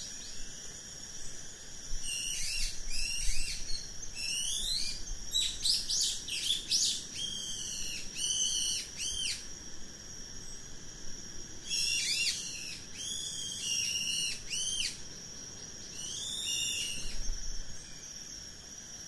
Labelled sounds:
Brown-eared Bulbul (Hypsipetes amaurotis)